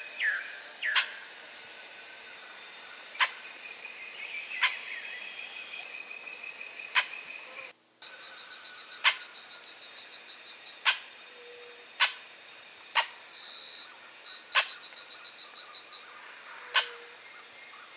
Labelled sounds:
Peruvian Recurvebill (Syndactyla ucayalae)
- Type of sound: call